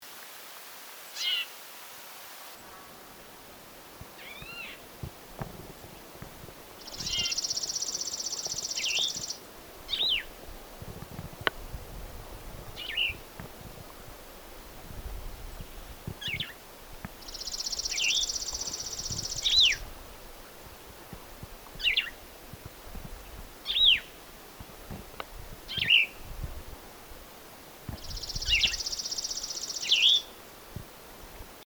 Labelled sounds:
Plumbeous Vireo (Vireo plumbeus)
- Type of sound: call, song
- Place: Mormon Pass, Sheep Range, Clark County, Nevada, United States
- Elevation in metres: 2100
- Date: 2018-04-25 09:30
- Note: In mixed Ponderosa/Pinyon-juniper forest about 20ft away. Mix of towhee-like calls at the beginning with song later in the recording